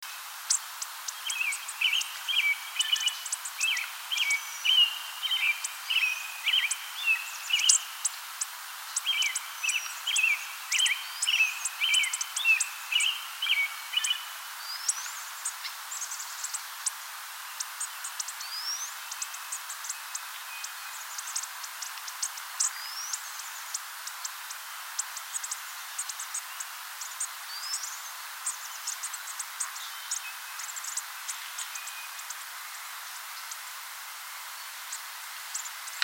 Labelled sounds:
American Bushtit (Psaltriparus minimus)
- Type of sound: call
- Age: adult
- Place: Tualatin River NWR, Washington County, Oregon, United States
- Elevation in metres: 40
- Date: 2019-04-14 14:01
- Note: Pair near and at nest